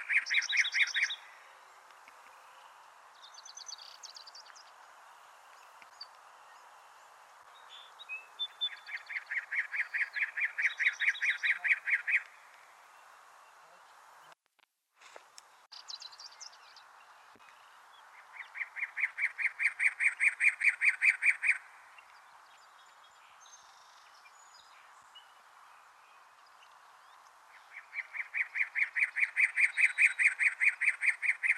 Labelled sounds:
Cactus Wren (Campylorhynchus brunneicapillus)
- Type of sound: song